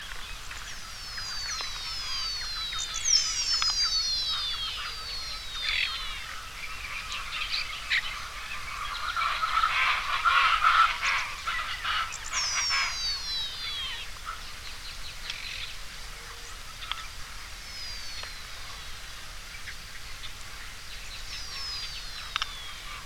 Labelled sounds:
Yellowish Pipit (Anthus lutescens)
- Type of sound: song
- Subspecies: lutescens
- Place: Transpantaneira, Mato Grosso, Brazil
- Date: 2005-07-28 09:00
- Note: ID certainty 100%. (Archiv. tape 376 side B track 21 seq. B)